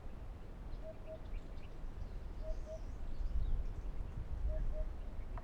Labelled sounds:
Eurasian Hoopoe (Upupa epops)
- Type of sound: call
- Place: Al Reeth, Al Reeth, Jazan, Saudi Arabia
- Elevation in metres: 1900
- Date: 2021-05-13 10:00